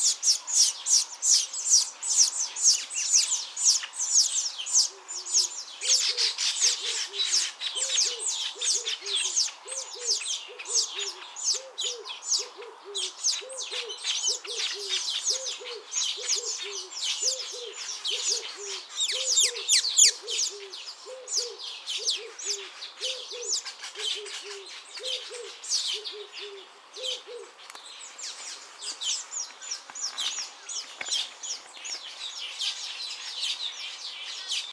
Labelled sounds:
Cape Weaver (Ploceus capensis)